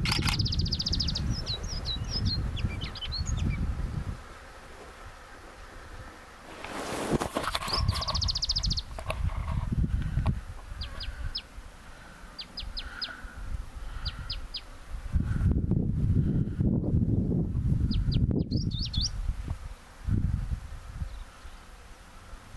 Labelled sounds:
Malachite Sunbird (Nectarinia famosa)
- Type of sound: call